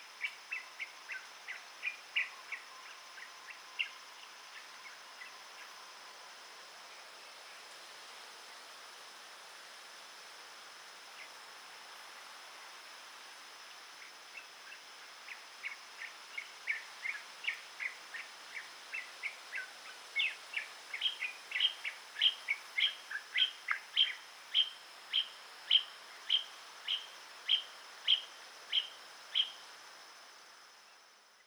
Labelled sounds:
Lesser Honeyguide (Indicator minor)
- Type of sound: song